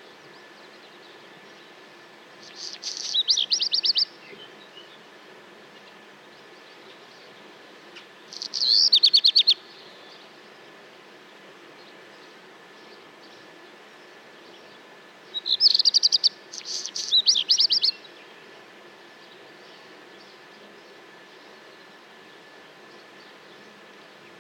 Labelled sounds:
Common Redstart (Phoenicurus phoenicurus)
- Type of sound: song